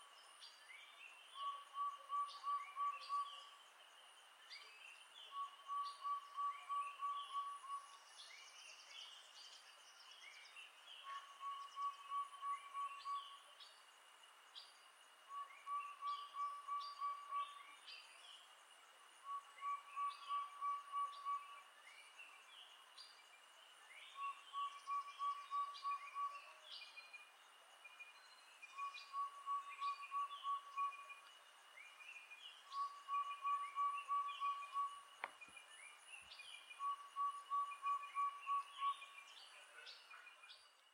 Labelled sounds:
White-spotted Flufftail (Sarothrura pulchra)
- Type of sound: song